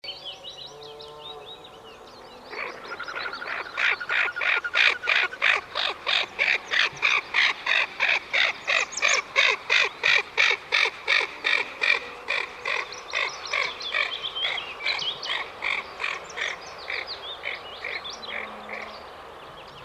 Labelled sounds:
Common Goldeneye (Bucephala clangula)
- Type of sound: alarm call, flight call
- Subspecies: clangula
- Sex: female, male
- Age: adult
- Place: Sgeith Chùrr, Highland, Scotland, United Kingdom
- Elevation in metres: 200
- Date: 2020-05-03 11:17
- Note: Sound of wingbeats and alarm call of pair of adult Goldeneye taking off on the River Spè